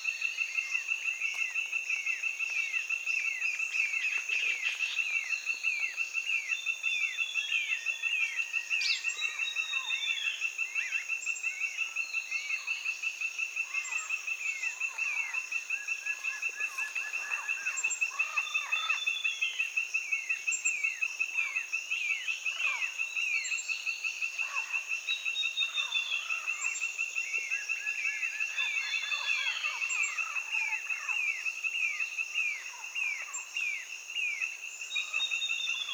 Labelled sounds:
Ihering's Antwren (Myrmotherula iheringi)